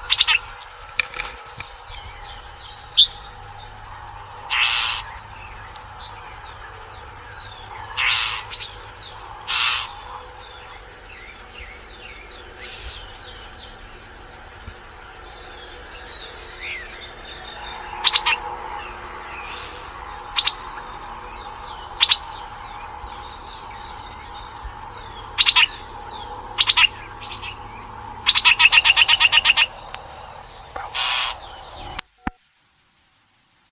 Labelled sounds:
Variable Oriole (Icterus pyrrhopterus)